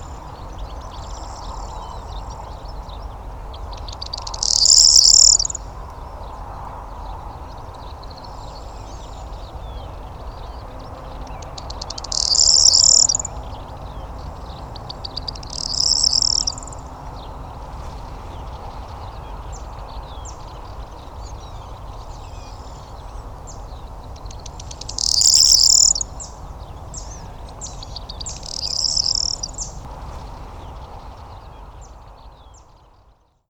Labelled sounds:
Corn Bunting (Emberiza calandra)
- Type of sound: song